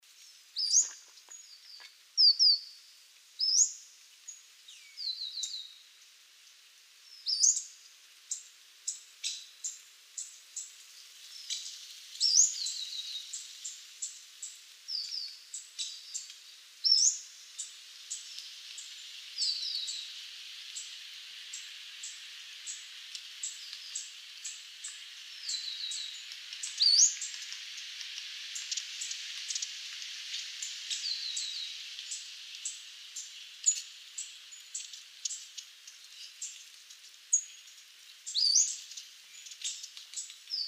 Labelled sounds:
Pacific-slope Flycatcher (Empidonax difficilis)
- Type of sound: call
- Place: Cañón Cieneguilla, Alamos, Sonora, MX, Mexico
- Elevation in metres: 400
- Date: 2014-12-17 10:07
- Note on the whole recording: interval altered at 0:49; Individual No 2 recorded on this date; male position notes